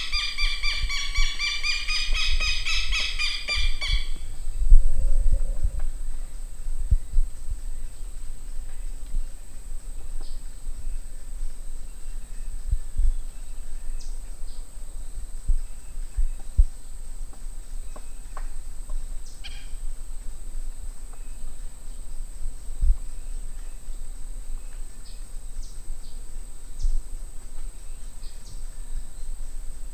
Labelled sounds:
Southern Lapwing (Vanellus chilensis)
- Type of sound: Song